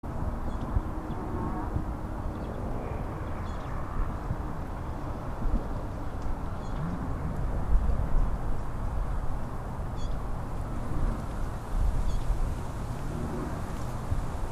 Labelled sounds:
Eurasian Blackcap (Sylvia atricapilla)
- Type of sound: call
- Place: parque del alamillo, sevilla, andalucía, Spain
- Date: 2014-01-27
- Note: Calls of a bir perched on a tree. Great urban park with natural vegetation. Llamadas de un individuo posado en un árbol. Gran parque periurbano con gran cantidad de árboles y arbustos autóptonos